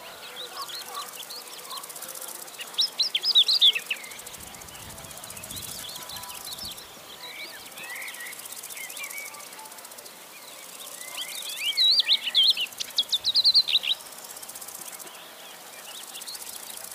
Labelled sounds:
Thekla's Lark (Galerida theklae)
- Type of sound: song
- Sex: male
- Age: adult
- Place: Tierra de Barros (near Hornachos), Badajoz, Extremadura, Spain
- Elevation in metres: 550
- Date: 2020-05-03 20:00